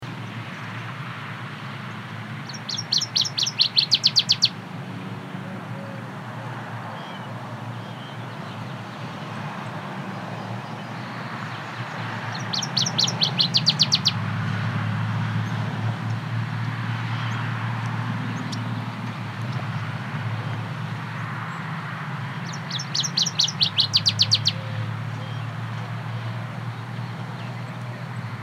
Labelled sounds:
Northern Waterthrush (Parkesia noveboracensis)
- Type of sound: song
- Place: Pella Crossing--75th St, Boulder County, Colorado, United States
- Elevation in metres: 1500
- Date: 2020-05-07 07:24